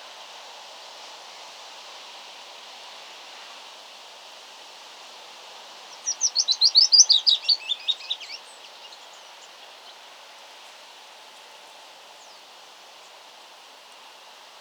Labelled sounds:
Willow Warbler (Phylloscopus trochilus)
- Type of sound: song